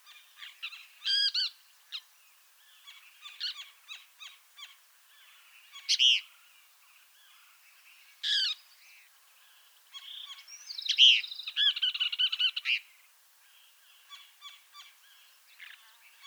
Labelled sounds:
Cassin's Kingbird (Tyrannus vociferans)